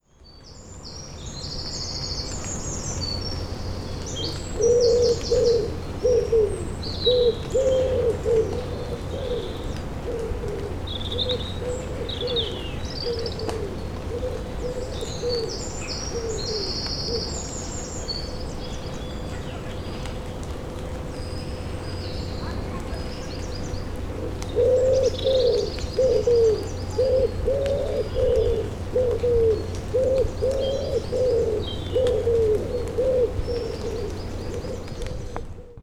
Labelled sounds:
Common Wood Pigeon (Columba palumbus)
- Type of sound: song
- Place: Dublin, Dublin City, County Dublin, Ireland
- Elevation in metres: 30
- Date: 2017-05-27 08:00